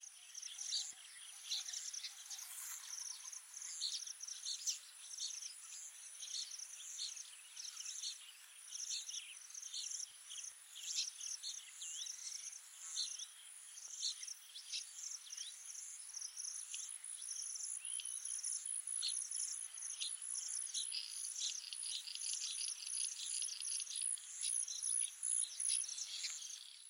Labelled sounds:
Bronze Mannikin (Spermestes cucullata)
- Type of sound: call
- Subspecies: cucullata
- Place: Plaine du Sô, Abomey-Calavi, Benin
- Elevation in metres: 0
- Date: 2015-10-31 10:00